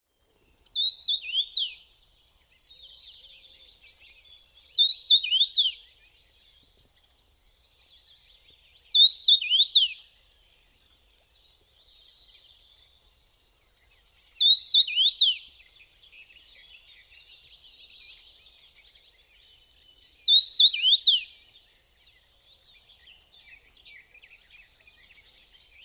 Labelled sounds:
Common Rosefinch (Carpodacus erythrinus)
- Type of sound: song
- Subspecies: erythrinus
- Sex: male
- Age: adult
- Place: Ventlinge strand, Öland, Sweden
- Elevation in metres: 0
- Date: 2022-06-07 07:00